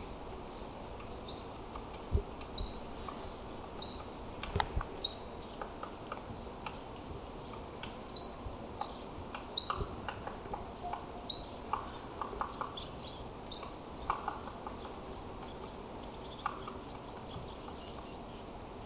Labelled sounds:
Common Chiffchaff (Phylloscopus collybita)
- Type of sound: call